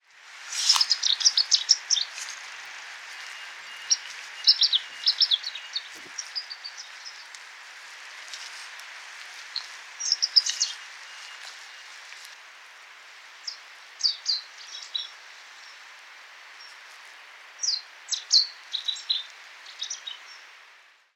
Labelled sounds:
Cetti's Warbler (Cettia cetti)
- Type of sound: subsong
- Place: Saint-Pavace, Sarthe, Pays de la Loire, France
- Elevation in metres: 50
- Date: 2023-01-12 11:00